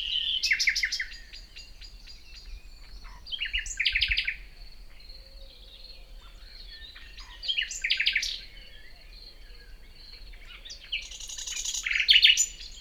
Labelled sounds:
Common Nightingale (Luscinia megarhynchos)
- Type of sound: song